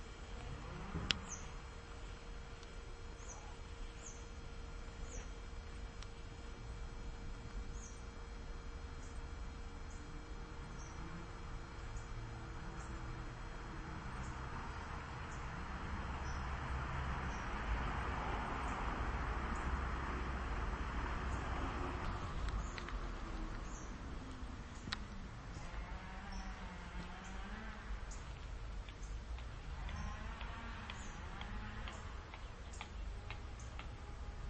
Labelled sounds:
Hawfinch (Coccothraustes coccothraustes)
- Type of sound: call